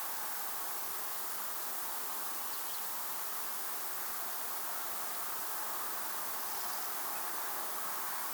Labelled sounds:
Mistle Thrush (Turdus viscivorus)
- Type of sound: flight call
- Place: Amersfoort, Amersfoort, Utrecht, Netherlands
- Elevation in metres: 30
- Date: 2022-06-29 04:00